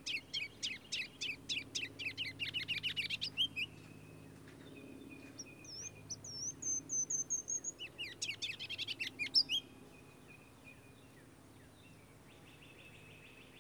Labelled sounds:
Ruby-crowned Kinglet (Corthylio calendula)